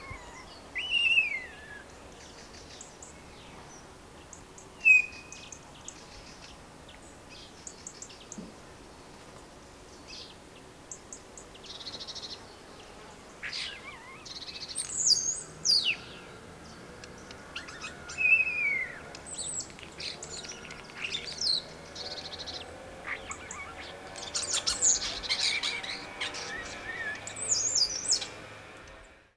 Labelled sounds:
Spotless Starling (Sturnus unicolor)
- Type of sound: song